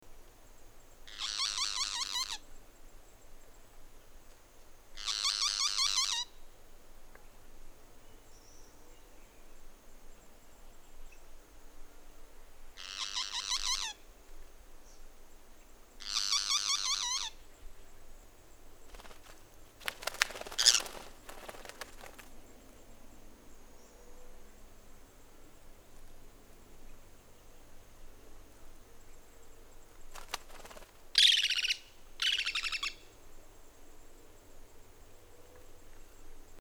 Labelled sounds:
Boat-billed Flycatcher (Megarynchus pitangua)
- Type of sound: canto/briga
- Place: Hotel Fazenda Sete Cidades, Brasileira-PI, Piauí, Brazil
- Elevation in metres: 220
- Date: 2014-07-12 17:20
- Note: habitat:Cerradão; recorder:Sony PCM-M10; microphone:Sennheiser ME-066; weather:Nublado